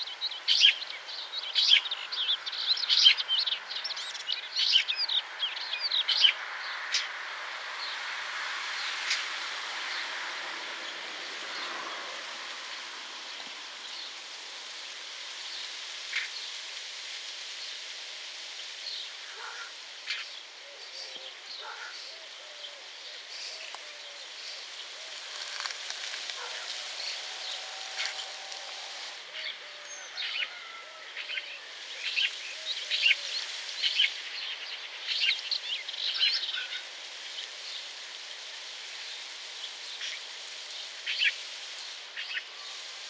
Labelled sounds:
Lesser Grey Shrike (Lanius minor)